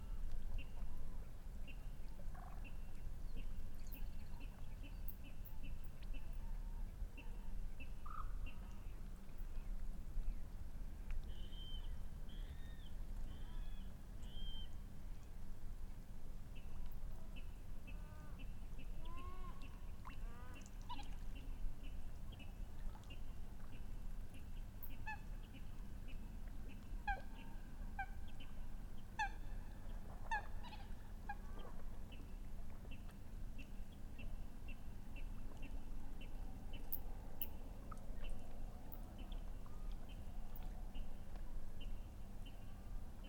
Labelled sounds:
Water Rail (Rallus aquaticus)
- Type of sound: call, song
- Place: Arrondissement de Saint-Nazaire (near Saint-Joachim), Loire-Atlantique, Pays de la Loire, France
- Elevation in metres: 0
- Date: 2023-04-16 21:45